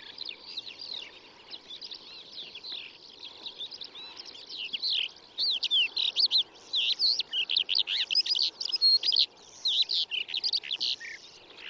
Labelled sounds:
Calandra Lark (Melanocorypha calandra)